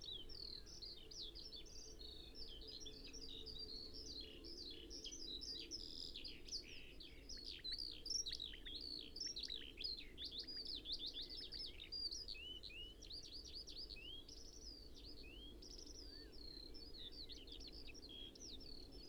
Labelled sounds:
Eurasian Skylark (Alauda arvensis)
- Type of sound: song